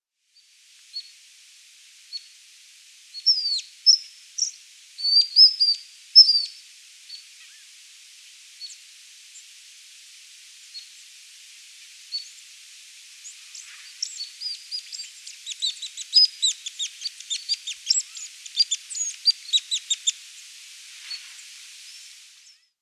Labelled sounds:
Giant Hummingbird (Patagona gigas)
- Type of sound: song
- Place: Chiguata area, Peru
- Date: 2009-08-06 08:30
- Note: ID certainty 100%. (Archiv. tape 548 side A track 152 seq. A)